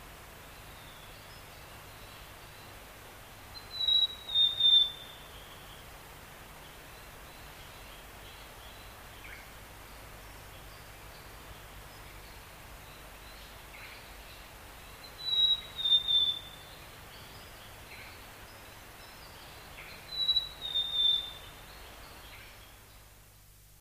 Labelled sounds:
Swynnerton's Robin (Swynnertonia swynnertoni)
- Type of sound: song